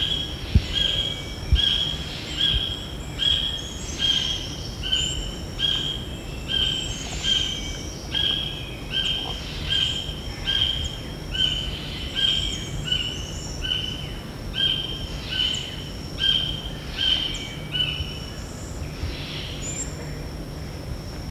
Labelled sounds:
Pacific Kingfisher (Todiramphus sacer)
- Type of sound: song